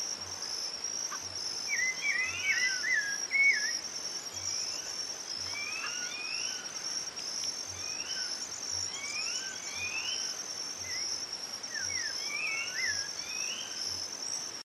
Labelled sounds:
Ecuadorian Thrush (Turdus maculirostris)
- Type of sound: song